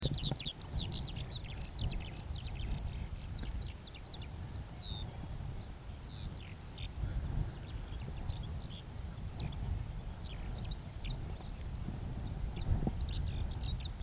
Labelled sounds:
Eurasian Skylark (Alauda arvensis)
- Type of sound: flight call, song
- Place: Werribee Treatment Plant, Victoria, Australia
- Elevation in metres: 0
- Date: 2021-06-19 11:00
- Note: A bird calling in flight over a wetland